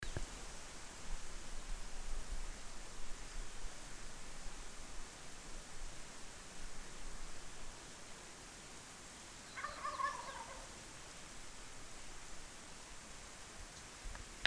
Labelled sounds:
Wild Turkey (Meleagris gallopavo)
- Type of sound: call
- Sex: male
- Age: adult
- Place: Sawmill Canyon (Huachuca Mountains), Cochise County, Arizona, United States
- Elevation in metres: 1900
- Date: 2017-04-07 07:30